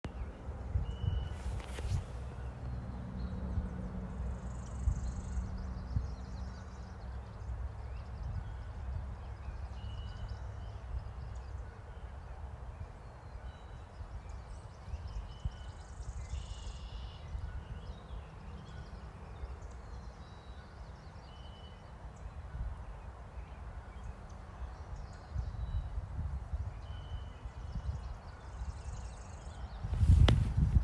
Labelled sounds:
Worm-eating Warbler (Helmitheros vermivorum)
- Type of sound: song
- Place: Grand Rapids, Kent County, Michigan, United States
- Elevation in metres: 190
- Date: 2021-05-02 08:30